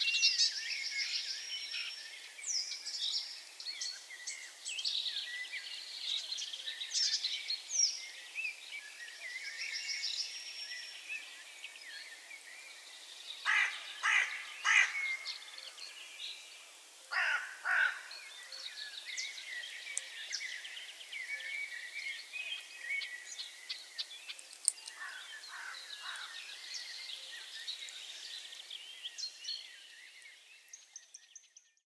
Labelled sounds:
Hooded Crow (Corvus cornix)
- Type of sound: call